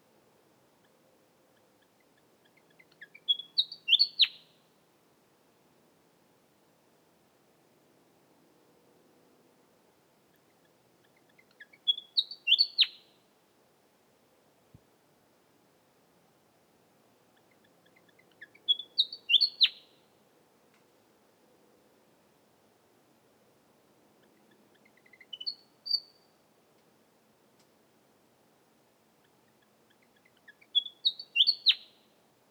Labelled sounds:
Willie Wagtail (Rhipidura leucophrys)
- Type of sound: song